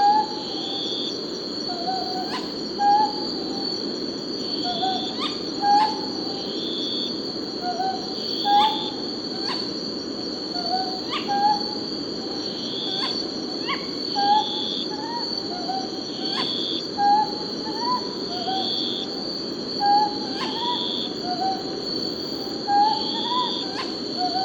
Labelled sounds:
Ryukyu Scops Owl (Otus elegans)